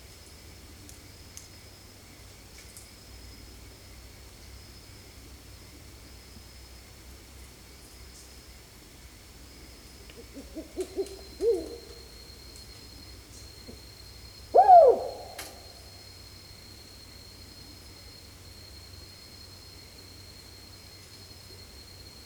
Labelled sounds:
Black-banded Owl (Strix huhula)